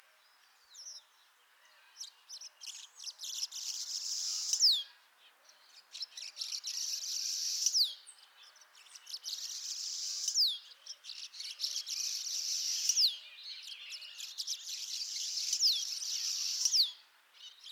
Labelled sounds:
Blue-and-white Swallow (Pygochelidon cyanoleuca)
- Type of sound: call, flight call, song
- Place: Brotas, Brotas, São Paulo, Brazil
- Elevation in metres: 650
- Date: 2019-02-17 07:00